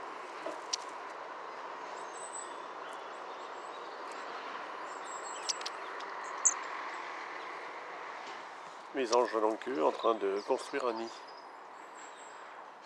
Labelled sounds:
Long-tailed Tit (Aegithalos caudatus)
- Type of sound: call